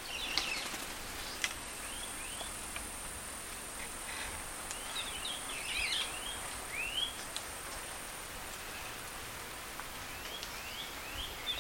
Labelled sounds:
Moluccan Cuckooshrike (Coracina atriceps)
- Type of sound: call